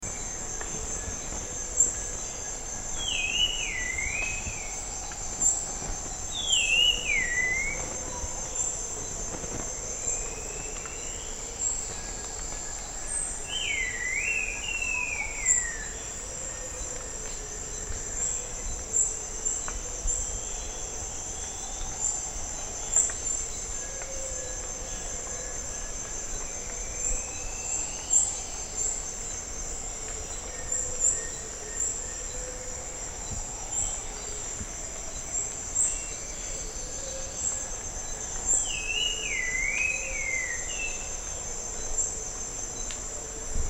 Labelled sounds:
Red-and-black Grosbeak (Periporphyrus erythromelas)
- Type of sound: song
- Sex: male
- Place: Trairão, Para, Brazil
- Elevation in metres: 110
- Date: 2013-09-26 10:00